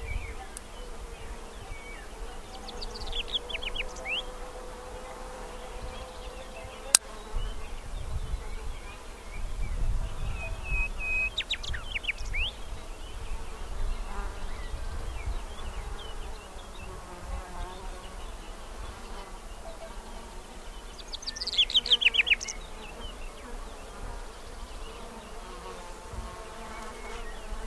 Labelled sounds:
Common Rock Thrush (Monticola saxatilis)
- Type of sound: song